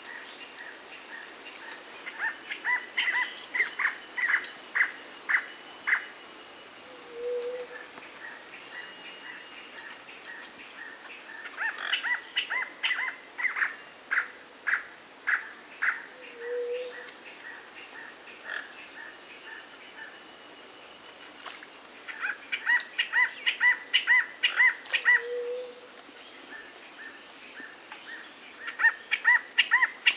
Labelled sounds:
Rio Branco Antbird (Cercomacra carbonaria)
- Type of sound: song
- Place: Boa Vista. Ilha São José, Brazil
- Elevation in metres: 70
- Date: 2001-07-11 7:15
- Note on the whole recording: River island. Song of male after playback. A second (the female?) singing further off